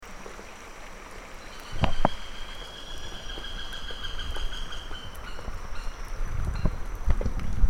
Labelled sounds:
Slaty-breasted Wood Rail (Aramides saracura)
- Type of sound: song
- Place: Forestal Belga (Cruce Caballero), San Pedro, Misiones, Argentina
- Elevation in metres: 420
- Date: 2019-10-18 14:00
- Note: BLL533-20 "AVES ARGENTINAS/AOP Inventario Fauna"